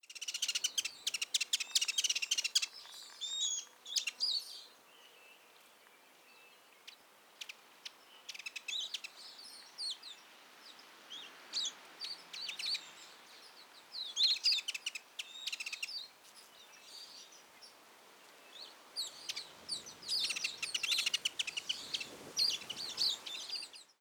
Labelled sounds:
Reunion Olive White-eye (Zosterops olivaceus)
- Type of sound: call
- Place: Bébour, Saint-Benoît, France
- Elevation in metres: 1300
- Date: 2017-10-09 08:00